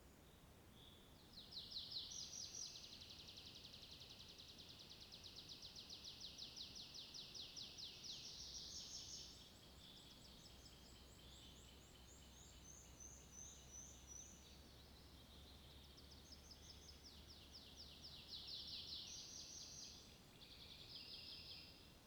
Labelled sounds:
Tree Pipit (Anthus trivialis)
- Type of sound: song